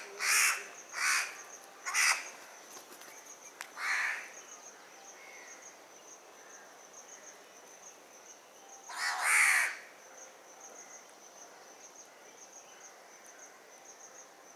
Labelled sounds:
House Crow (Corvus splendens)
- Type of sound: call